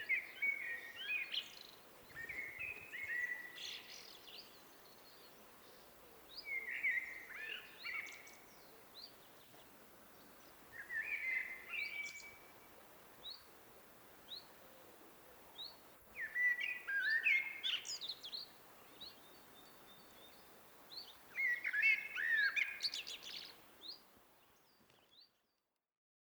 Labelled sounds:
Common Blackbird (Turdus merula)
- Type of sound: song